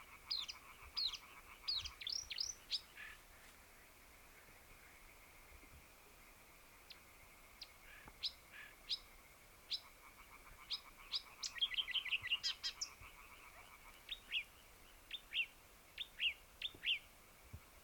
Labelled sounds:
Marsh Warbler (Acrocephalus palustris)
- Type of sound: song